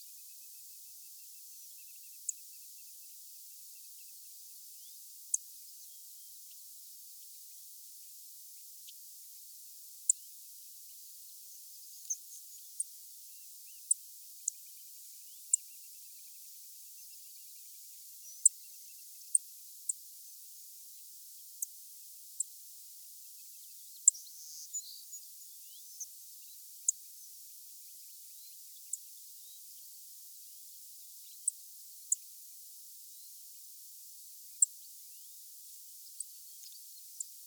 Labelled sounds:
Savannah Sparrow (Passerculus sandwichensis)
- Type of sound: call